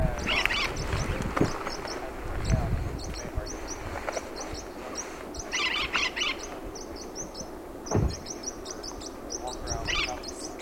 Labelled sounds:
Austral Parakeet (Enicognathus ferrugineus)
- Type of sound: call
- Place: Torres de Paine (near Estancia Pudeto), Ultima Esperanza, Región de Magallanes y de la Antártica Chilena, Chile
- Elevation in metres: 40
- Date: 2017-04-07 08:32